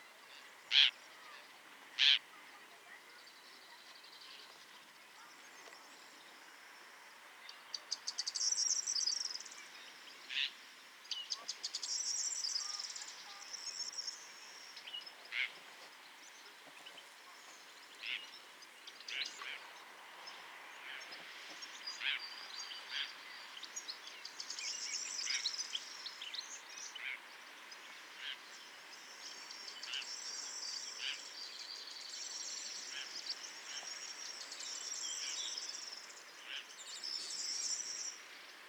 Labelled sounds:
Eurasian Hoopoe (Upupa epops)